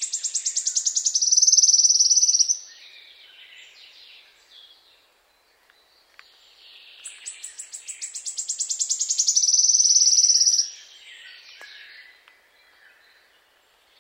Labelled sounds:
Wood Warbler (Phylloscopus sibilatrix)
- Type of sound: song